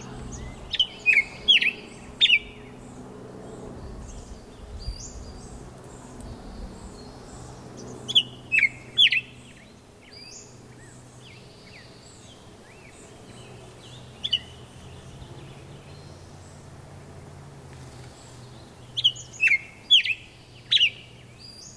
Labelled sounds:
Black-headed Grosbeak (Pheucticus melanocephalus)